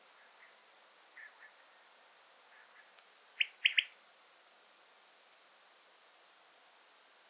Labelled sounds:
Common Quail (Coturnix coturnix)
- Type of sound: flight call, nocturnal flight call
- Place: Ida Gerhard, Netherlands
- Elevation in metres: 10
- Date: 2021-07-10 01:57
- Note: one further away and one close-by